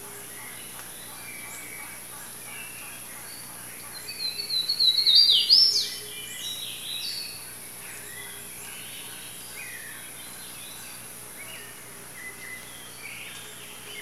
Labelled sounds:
Fan-tailed Warbler (Basileuterus lachrymosus)
- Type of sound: song